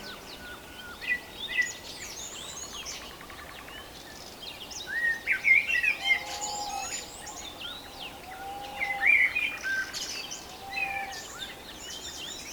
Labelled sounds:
Common Blackbird (Turdus merula)
- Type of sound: song